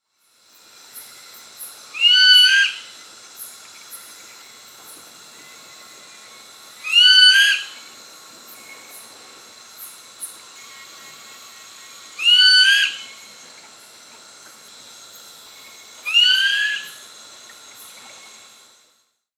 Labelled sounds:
Buffy Fish Owl (Ketupa ketupu)
- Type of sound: call
- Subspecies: ketupu
- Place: Ulu Muda, Kedah (nr Earth Lodge), Malaysia
- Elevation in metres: 120
- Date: 2018-03-21 19:30